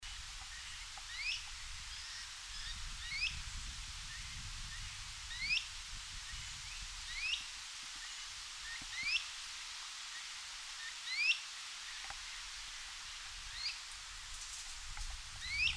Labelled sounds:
Great Crested Flycatcher (Myiarchus crinitus)
- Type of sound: call
- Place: Bald Mountain Park, South RA, Oakland County, MI, United States
- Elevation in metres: 280
- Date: 2016-07-22 19:00
- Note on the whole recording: Bird calling from inside dense vegetation and moving around me Editing: High-pass filter, cutoff frequency 1kHz, some amplification. Equipment: Olympus WS-822 digital recorder with Audio-technica ATR 6550 shotgun